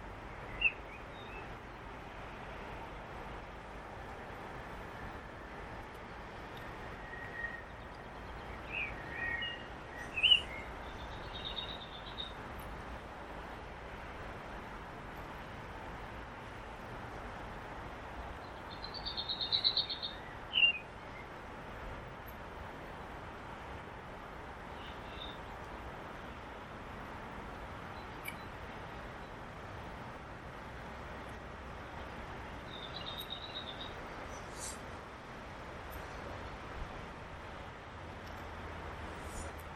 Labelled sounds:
Lesser Whitethroat (Curruca curruca)
- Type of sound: song
- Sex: male
- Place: Stockholm, Stockholm Municipality, Stockholms län, Sweden
- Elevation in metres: 20
- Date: 2016-05-17 13:00
- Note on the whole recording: The Recording location was close to a bridge that was very busy with traffic, so I have applied noise reduction to remove a lot of that. I have also removed some clicks and louder traffic noise. Even so, the target bird is still quiet compared to the Blackbird and Blue Tit also included in the recording. This was only the second time that I had heard Lesser Whitethroat in Sweden and the only time that I had heard one in the Stockholm inner city area. At no stage did the bird make itself visible and remained within a large clump of brambles in this small park at the top of the hill